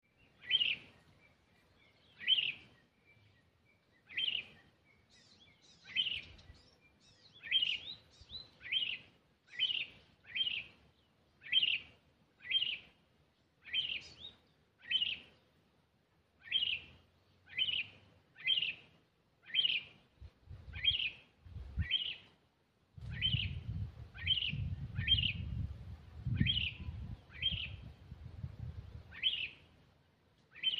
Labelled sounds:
Sombre Greenbul (Andropadus importunus)
- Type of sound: whistle
- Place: Loitokitok forest near the outward bound school, Kenya
- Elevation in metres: 1800
- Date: 2023-07-02 15:37